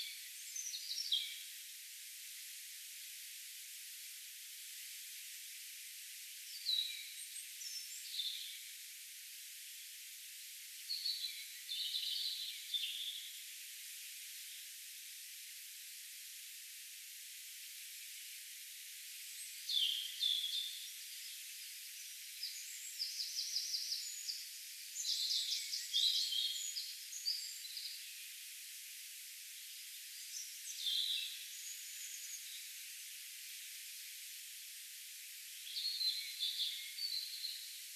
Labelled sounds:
European Robin (Erithacus rubecula)
- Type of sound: song